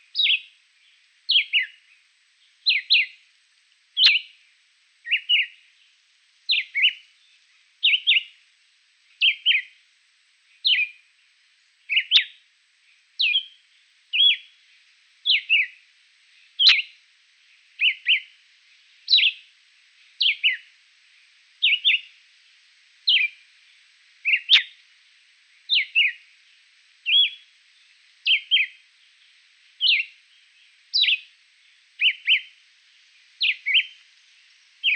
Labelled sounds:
Yucatan Vireo (Vireo magister)
- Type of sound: song